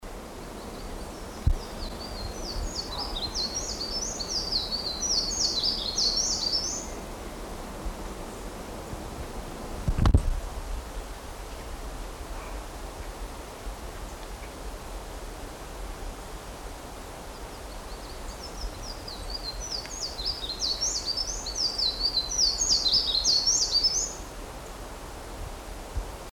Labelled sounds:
Golden-fronted Whitestart (Myioborus ornatus)
- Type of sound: song
- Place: Finca La Selva (Quebrada San Jose), sobre Toche, Cajamarca, Tolima, Colombia
- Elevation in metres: 2600
- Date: 1998-07-15 07:06